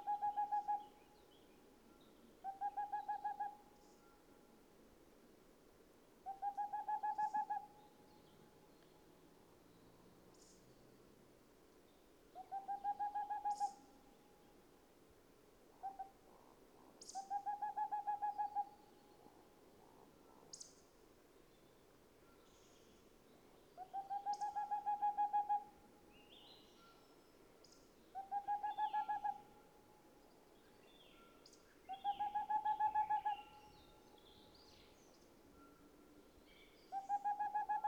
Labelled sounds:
Boreal Owl (Aegolius funereus)
- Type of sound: song